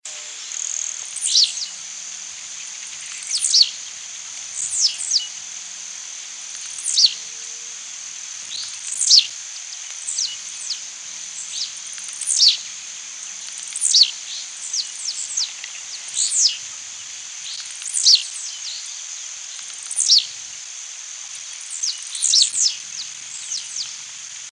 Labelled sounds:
Blue-black Grassquit (Volatinia jacarina)
- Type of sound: song
- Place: Rio Tapajós, Apuí, Amazonas, Brazil
- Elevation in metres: 95
- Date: 2008-03-11 11:56
- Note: DCB 616-2b